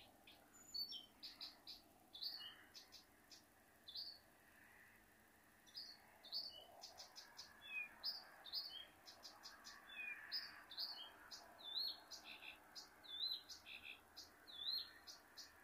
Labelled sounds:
Blyth's Reed Warbler (Acrocephalus dumetorum)
- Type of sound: song